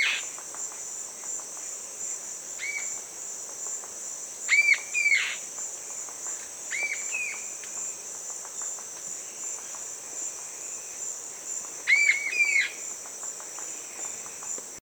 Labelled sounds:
Peruvian Warbling Antbird (Hypocnemis peruviana)
- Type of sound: call